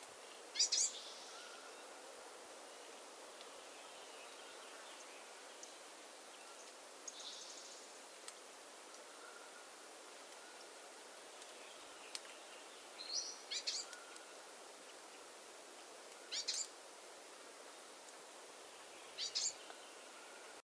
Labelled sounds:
Blue-grey Gnatcatcher (Polioptila caerulea)
- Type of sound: call